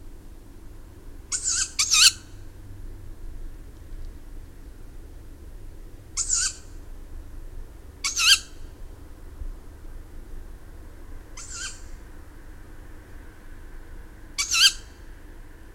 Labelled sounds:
Tawny Owl (Strix aluco)
- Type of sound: begging call